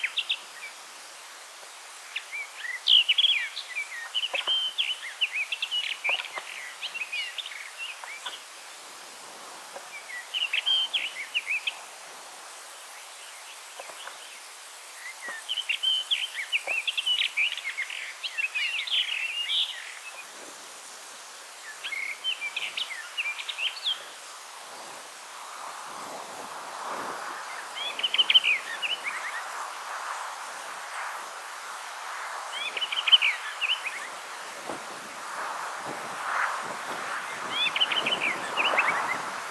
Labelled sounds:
Common Rock Thrush (Monticola saxatilis)
- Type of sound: song